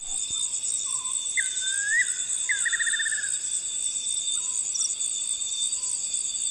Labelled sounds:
Black-shouldered Nightjar (Caprimulgus nigriscapularis)
- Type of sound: song
- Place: Shai Hills Reserve, Ghana
- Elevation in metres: 30
- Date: 2021-11-13 21:30